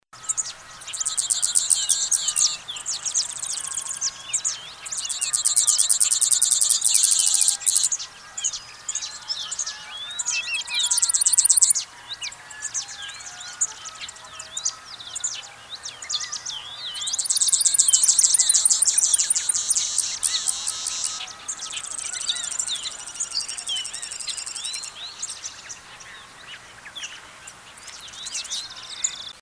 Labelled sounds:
Grassland Yellow Finch (Sicalis luteola)
- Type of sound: song
- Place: Tablas Monte, Cochabamba, Bolivia
- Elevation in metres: 2700
- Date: 2000-02-13 08:30